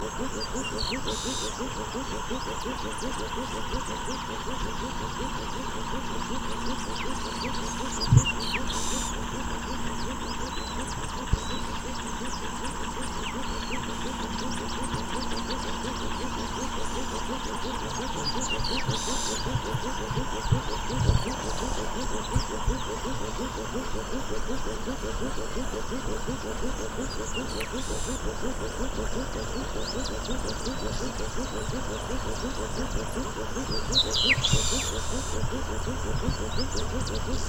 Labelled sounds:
Peruvian Meadowlark (Leistes bellicosus)
- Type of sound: song
- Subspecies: bellicosus
- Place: La Lagartera, Near Puerto Inca, Naranjal, Guayas, Ecuador
- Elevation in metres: 20
- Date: 2020-02-12 18:35